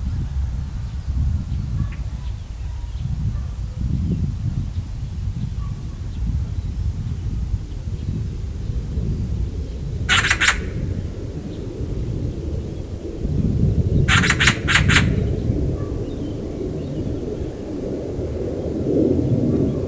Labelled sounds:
Oriental Magpie (Pica serica)
- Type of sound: call